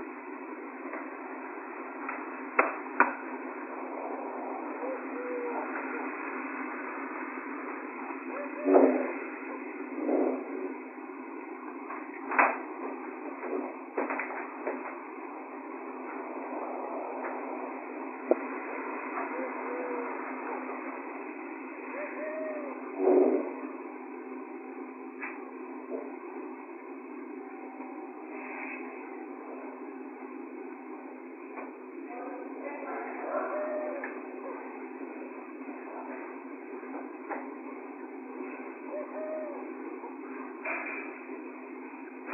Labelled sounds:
Eurasian Collared Dove (Streptopelia decaocto)